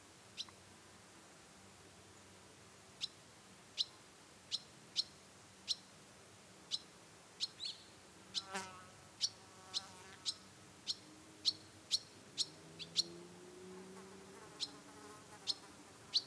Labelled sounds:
Barn Swallow (Hirundo rustica)